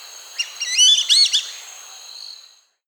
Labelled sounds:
Black-bellied Whistling Duck (Dendrocygna autumnalis)
- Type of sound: flight call
- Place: Mana Dulce, Cundinamarca, Colombia
- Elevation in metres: 380
- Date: 2020-04-15 10:30